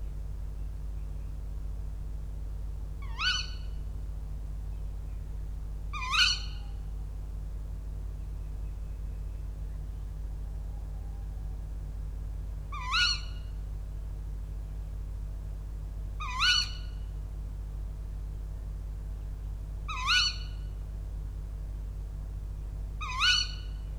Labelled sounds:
Tawny Owl (Strix aluco)
- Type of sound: flight call